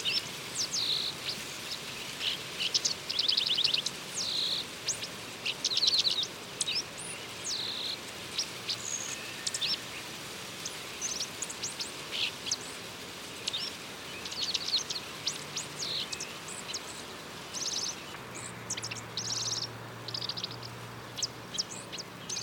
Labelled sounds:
Dark-eyed Junco (Junco hyemalis)